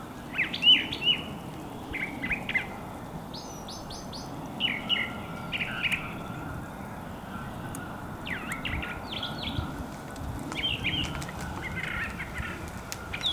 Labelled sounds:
Brown Thrasher (Toxostoma rufum)
- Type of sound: song